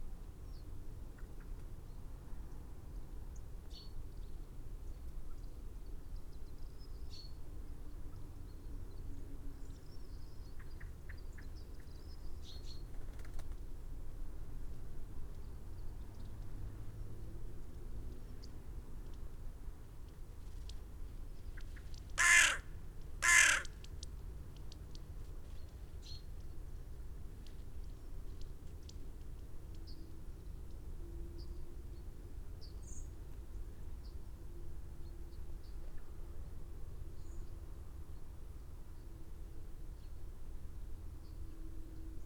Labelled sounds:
Carrion Crow (Corvus corone)